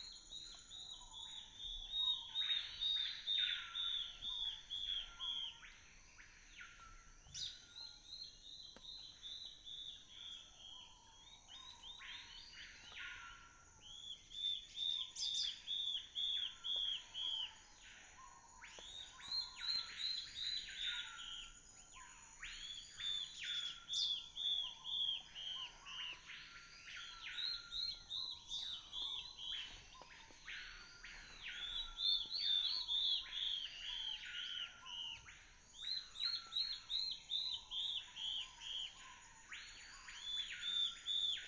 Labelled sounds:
Black-faced Antbird (Myrmoborus myotherinus)
- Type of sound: song